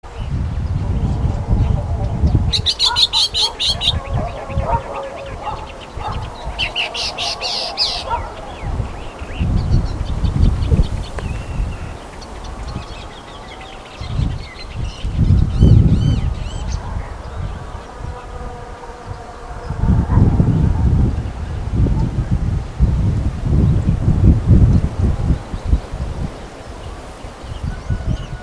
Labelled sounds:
Daurian Starling (Agropsar sturninus)
- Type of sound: call, song
- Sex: male
- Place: Sibirtsevo, Chernigovskiy rayon, Primorskiy kray, Russian Federation
- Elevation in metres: 70
- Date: 2015-05-26 08:00